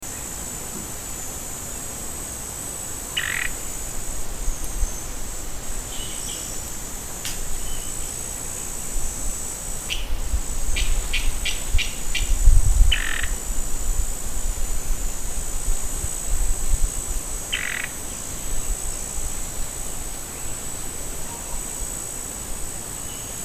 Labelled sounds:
Ochre-faced Tody-Flycatcher (Poecilotriccus plumbeiceps)
- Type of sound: song
- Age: adult
- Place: União dos Palmares, Alagoas, Brazil
- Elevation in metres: 460
- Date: 2019-02-09 08:30